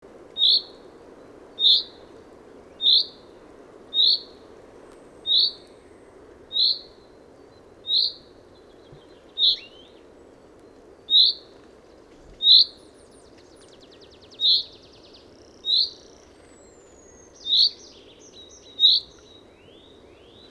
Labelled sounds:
Common Chaffinch (Fringilla coelebs)
- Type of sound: alarm call
- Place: Lesches-en-Diois, Drome, Rhone-Alpes, France
- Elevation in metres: 950
- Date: 2013-05-26 08:00
- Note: Cri territorial près du nid